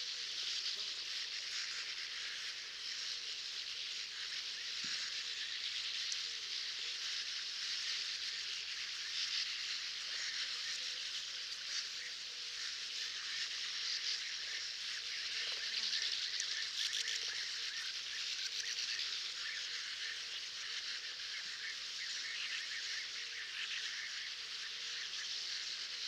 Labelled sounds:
Sand Martin (Riparia riparia)